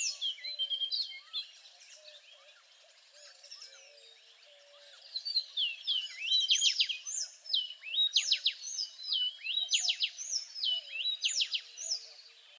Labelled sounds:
Happy Wren (Pheugopedius felix)
- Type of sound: song